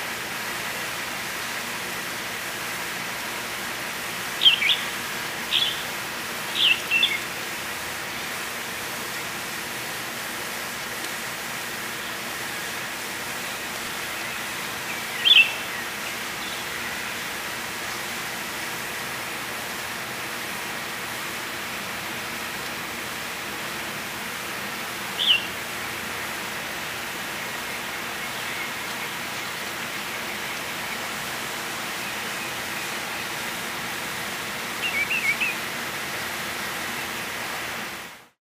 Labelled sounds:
Red-whiskered Bulbul (Pycnonotus jocosus)